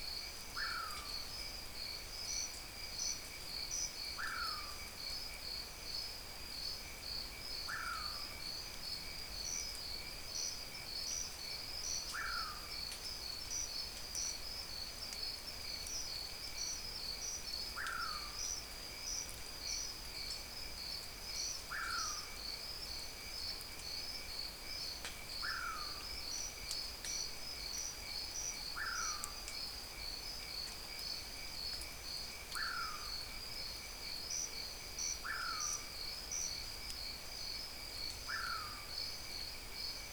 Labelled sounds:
Ocellated Poorwill (Nyctiphrynus ocellatus)
- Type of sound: song